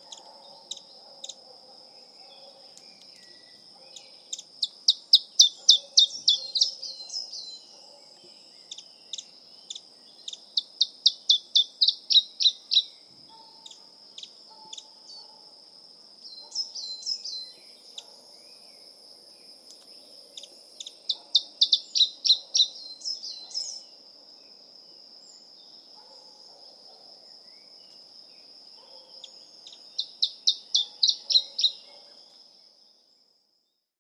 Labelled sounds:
Iberian Chiffchaff (Phylloscopus ibericus)